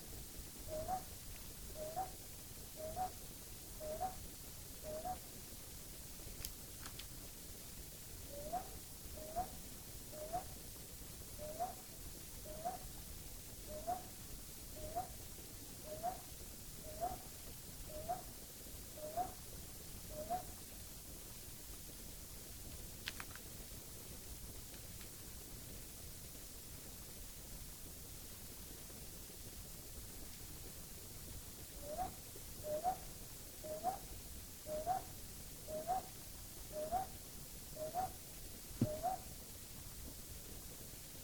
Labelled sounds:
Brown Hawk-Owl (Ninox scutulata)
- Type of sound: call